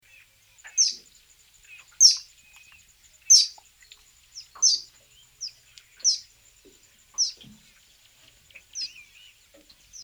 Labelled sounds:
Malachite Kingfisher (Corythornis cristatus)
- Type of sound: call
- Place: Gwabi River Lodge, Kafue River, Zambia
- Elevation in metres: 380
- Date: 2020-02-13